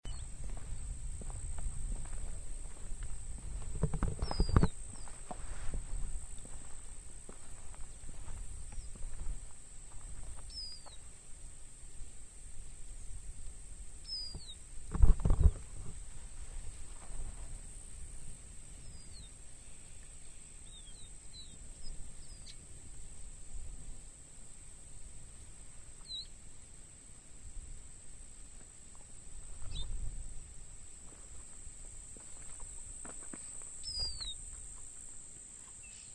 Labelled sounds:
Rufous-rumped Seedeater (Sporophila hypochroma)
- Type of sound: song
- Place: Estancia La Norma II, Alejandra, Santa Fe, Argentina
- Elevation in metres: 40
- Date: 2012-03-04
- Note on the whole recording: Response to PB